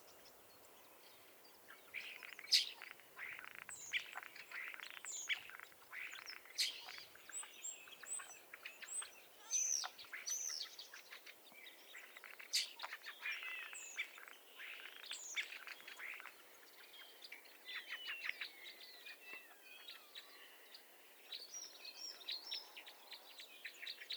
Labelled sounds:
Common Starling (Sturnus vulgaris)
- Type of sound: song